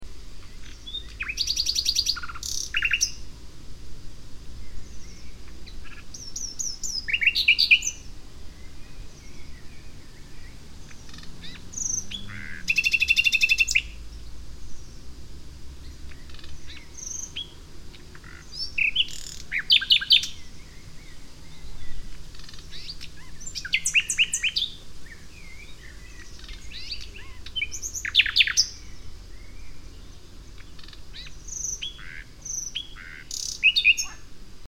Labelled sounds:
Common Nightingale (Luscinia megarhynchos)
- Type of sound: song
- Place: FR 81 - CARMAUX Parc découverte, France
- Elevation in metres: 170
- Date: 2013-05-19 14:30